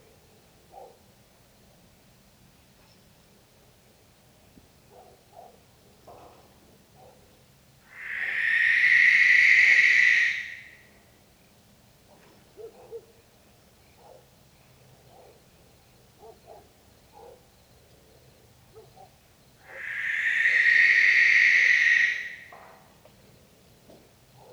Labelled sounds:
Western Barn Owl (Tyto alba)